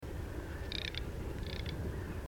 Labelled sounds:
Garganey (Spatula querquedula)
- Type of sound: call
- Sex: male
- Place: Shapsha, Khanty-Mansiyskiy Autonomous Okrug, Russia, Russian Federation
- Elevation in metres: 50
- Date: 2009-06-14 23:18
- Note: Floodplains of Irtysh river adjacent to Shapsha